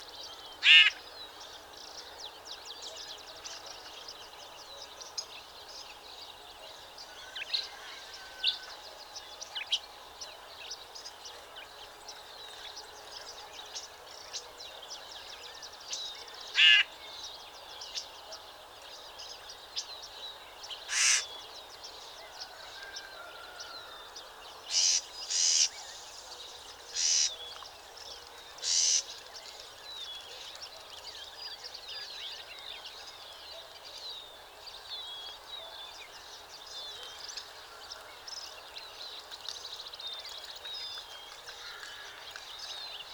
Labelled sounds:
Black-vented Oriole (Icterus wagleri)
- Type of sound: call
- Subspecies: wagleri
- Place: MX - Oaxaca - SAn Agustin Etla viejo camino a San Pablo, Mexico
- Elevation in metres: 1600
- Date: 2020-07-16 07:30